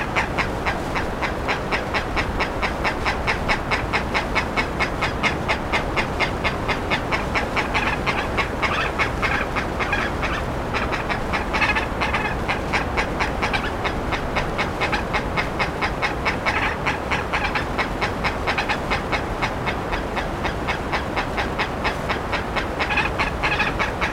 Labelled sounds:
Andean Guan (Penelope montagnii)
- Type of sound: call